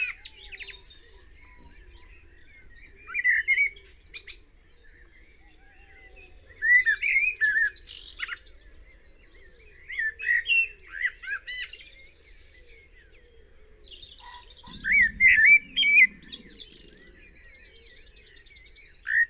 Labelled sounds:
Common Blackbird (Turdus merula)
- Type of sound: song
- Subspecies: merula
- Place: Ryedale District (near West Lutton), North Yorkshire, England, United Kingdom
- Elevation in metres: 90
- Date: 2018-04-27 04:15